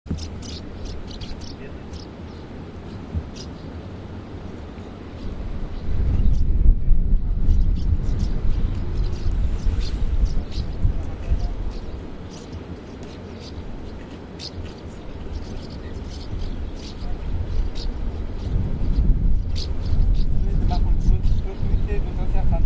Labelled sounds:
Common House Martin (Delichon urbicum)
- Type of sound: begging call, call, flight call
- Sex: female, male
- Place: embalse de josé torán, sevilla, andalucía, Spain
- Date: 2014-06-18
- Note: A great breeding colony on the bridge of a marsh. Una gran colonia de cría en el puente de un embalse